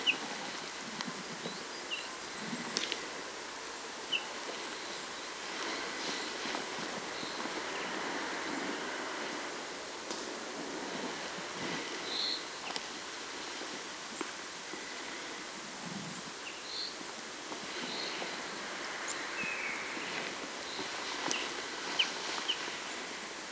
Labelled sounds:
Common Chaffinch (Fringilla coelebs)
- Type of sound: flight call
- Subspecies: tyrrhenica
- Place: Quenza, Corse-du-Sud, Corse, France
- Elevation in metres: 1200
- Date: 2019-04-06 07:00